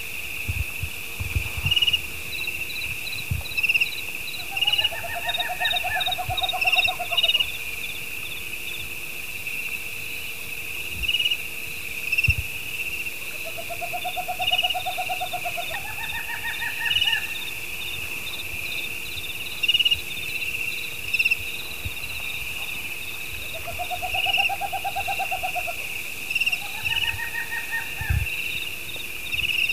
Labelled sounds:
Koepcke's Screech Owl (Megascops koepckeae)
- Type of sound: song